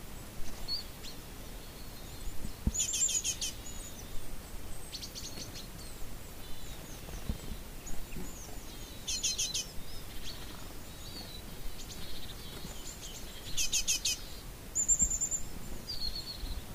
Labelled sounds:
European Crested Tit (Lophophanes cristatus)